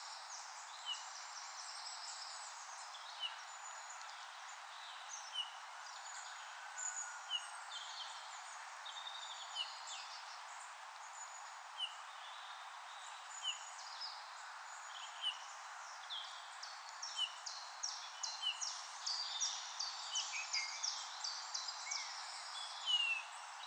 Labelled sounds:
Eurasian Bullfinch (Pyrrhula pyrrhula)
- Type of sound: call, song
- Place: La Bruyère (near Feuguerolles-Bully), Calvados, Normandy, France
- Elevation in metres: 20
- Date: 2024-03-13 13:45